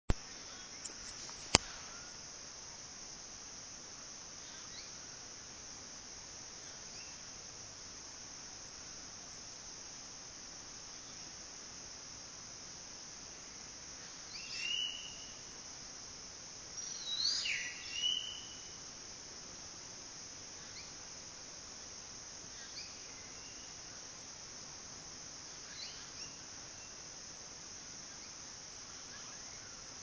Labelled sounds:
Southern Hill Myna (Gracula indica)
- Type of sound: song
- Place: Thiruvananthapuram, Thiruvananthapuram, Kerala, India
- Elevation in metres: 10
- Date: 2014-05-12 15:30